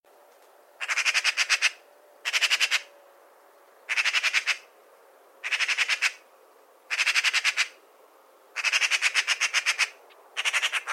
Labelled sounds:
Eurasian Magpie (Pica pica)
- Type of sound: call
- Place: Ried bei Kerzers, See, Fribourg, Switzerland
- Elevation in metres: 440
- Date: 2017-08-01 08:00